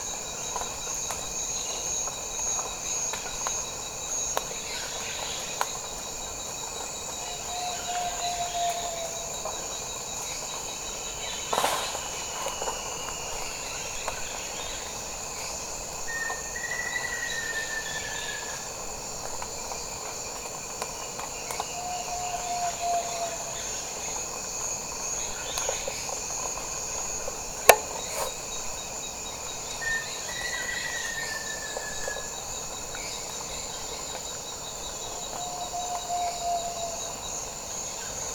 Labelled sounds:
Thrush-like Antpitta (Myrmothera campanisona)
- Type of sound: song